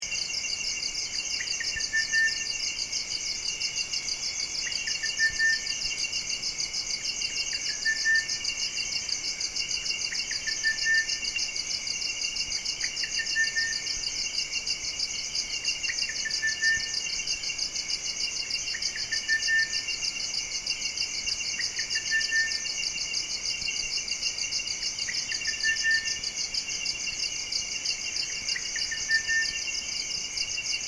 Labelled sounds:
Rufous-winged Illadopsis (Illadopsis rufescens)
- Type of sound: song
- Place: Cavalla Forest, Grand Gedeh, Liberia
- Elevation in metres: 280
- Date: 2013-02-15 07:10